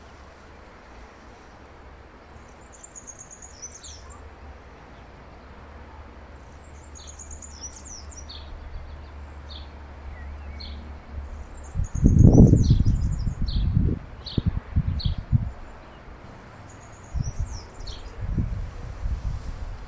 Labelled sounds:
European Serin (Serinus serinus)
- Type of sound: song
- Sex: male
- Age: adult
- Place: Kreisfreie Stadt Berlin (near Berlin), Berlin, Germany
- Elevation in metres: 50
- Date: 2022-04-21 19:20